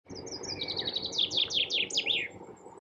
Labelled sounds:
Common Chaffinch (Fringilla coelebs)
- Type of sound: song
- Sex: male
- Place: Losone, Locarno, Ticino, Switzerland
- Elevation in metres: 220
- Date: 2017-06-16 10:30